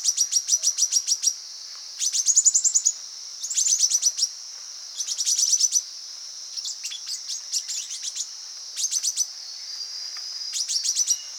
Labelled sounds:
Crimson Sunbird (Aethopyga siparaja)